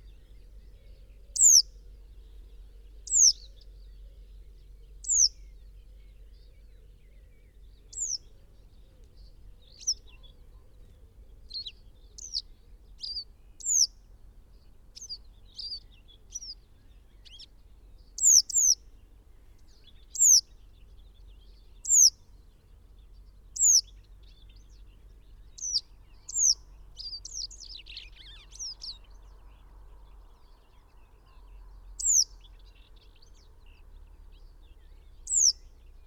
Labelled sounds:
Western Yellow Wagtail (Motacilla flava)